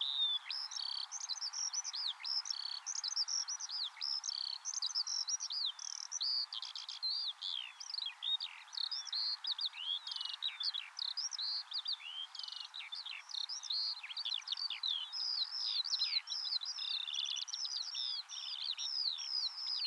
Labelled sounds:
Eurasian Skylark (Alauda arvensis)
- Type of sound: song